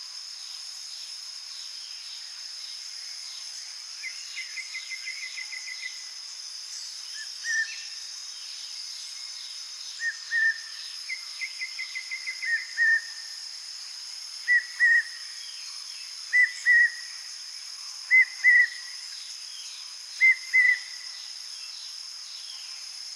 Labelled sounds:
Dark Hawk-Cuckoo (Hierococcyx bocki)
- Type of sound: song